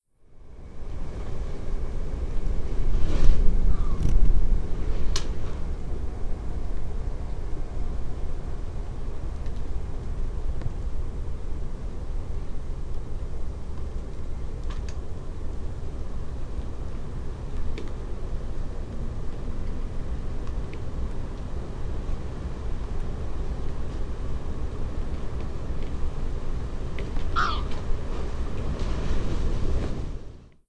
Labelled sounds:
Eurasian Bittern (Botaurus stellaris)
- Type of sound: nocturnal flight call
- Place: Great Britain (near Biggleswade), Central Bedfordshire, England, United Kingdom
- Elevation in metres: 30
- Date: 2020-04-12 22:44